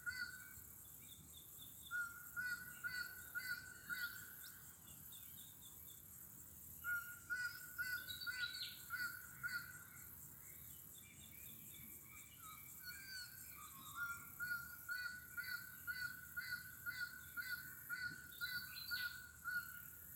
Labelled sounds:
Pale-vented Bush-hen (Amaurornis moluccana)
- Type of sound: call